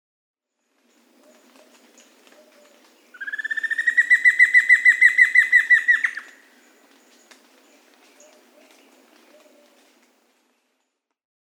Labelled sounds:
Giant Antshrike (Batara cinerea)
- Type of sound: song
- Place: Microregion of Caraguatatuba, São Paulo, Brazil
- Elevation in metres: 800
- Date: 2012-08-01 07:30